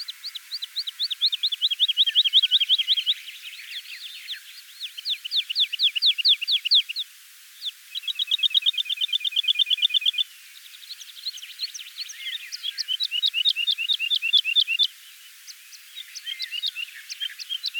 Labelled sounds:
Woodlark (Lullula arborea)
- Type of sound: song